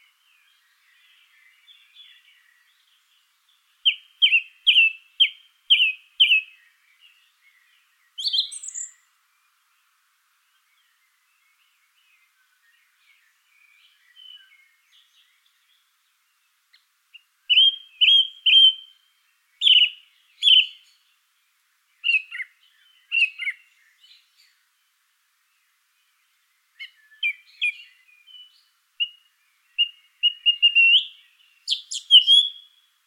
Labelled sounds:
Song Thrush (Turdus philomelos)
- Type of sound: song